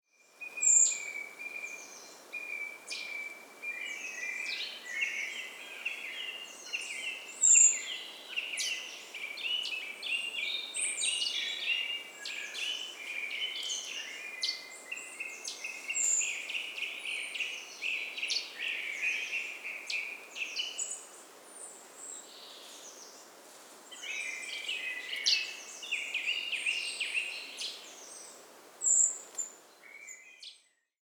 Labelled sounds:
Eurasian Treecreeper (Certhia familiaris)
- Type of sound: call
- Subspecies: persica
- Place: Makarud, Mazandaran Province, Iran
- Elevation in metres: 1400
- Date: 2022-04-19 15:35